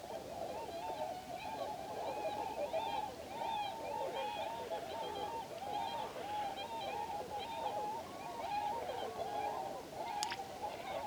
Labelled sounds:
Tundra Swan (Cygnus columbianus)
- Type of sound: song
- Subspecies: bewickii
- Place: Radonvilliers, Aube, Grand Est, France
- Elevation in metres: 140
- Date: 2022-01-01 00:30